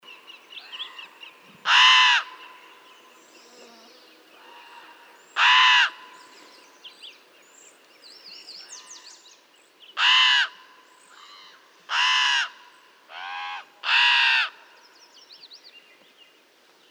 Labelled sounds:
Northern Raven (Corvus corax)
- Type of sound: call
- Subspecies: principalis
- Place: near Del Rio, near Chetwynd, British Columbia, Canada
- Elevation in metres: 700
- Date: 2014-06-18 20:26
- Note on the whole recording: at least four, perhaps five, birds, apparently a family group with the juveniles doing the high-pitched calls, and the adults the classic calls; 2nd recording of this group